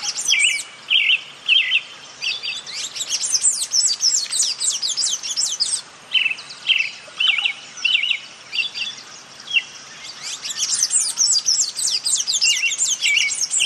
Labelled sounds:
Palm Tanager (Thraupis palmarum)
- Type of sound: song